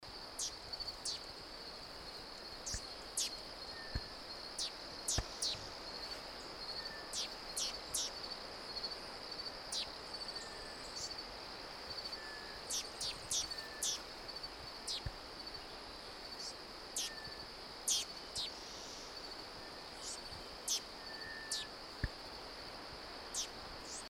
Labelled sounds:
Silver-throated Tanager (Tangara icterocephala)
- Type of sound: call
- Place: Cerro Colorado, Comarca Ngobe-Bugle (formerly Chiriqui province), Panama
- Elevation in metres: 1600
- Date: 2011-04-28